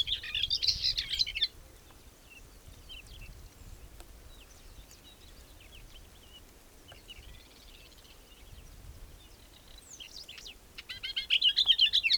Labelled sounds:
Booted Warbler (Iduna caligata)
- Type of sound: song